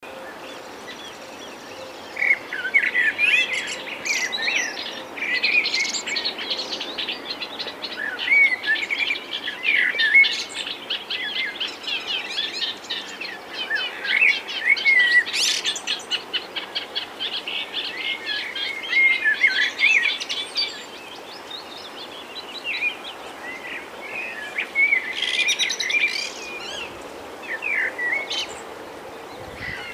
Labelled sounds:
Common Blackbird (Turdus merula)
- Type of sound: song
- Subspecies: merula
- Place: Vogelplas Starrevaart, Leidschendam, ZH, Netherlands
- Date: 2010-05-18 20:42
- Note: adult male, second bird in background